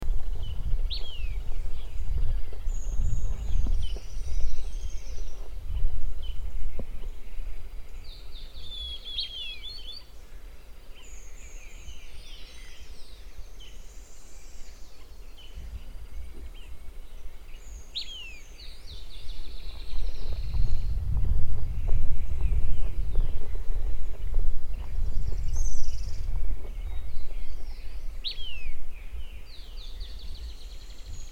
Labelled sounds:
Tropical Pewee (Contopus cinereus)
- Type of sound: song
- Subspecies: cinereus
- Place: Forestal Belga (Cruce Caballero), San Pedro, Misiones, Argentina
- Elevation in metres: 420
- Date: 2019-10-23 10:00
- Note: BLL539-11 "AVES ARGENTINAS/AOP Inventario Fauna"